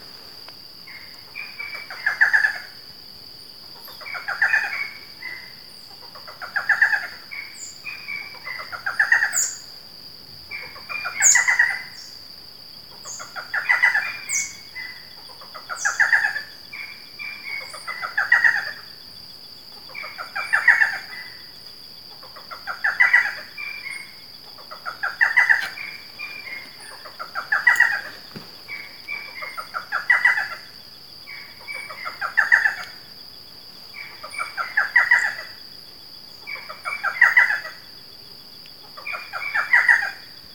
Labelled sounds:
Barred Forest Falcon (Micrastur ruficollis)
- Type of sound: call, song
- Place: RNA Arrierito Antioqueño, Anorí, Antioquia, Colombia
- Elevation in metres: 1800
- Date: 2020-03-02 07:54